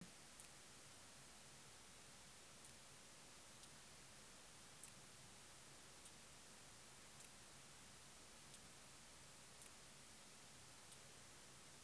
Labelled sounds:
Speckled Bush-cricket (Leptophyes punctatissima)
- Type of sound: calling song
- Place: Malden, Heumensoord, Netherlands
- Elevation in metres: 21
- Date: 1993-07-30